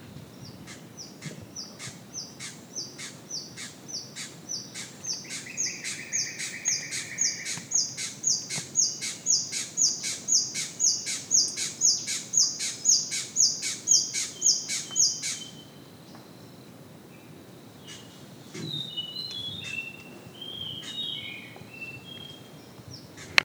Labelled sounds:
Smoky Robin (Peneothello cryptoleuca)
- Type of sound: alarm call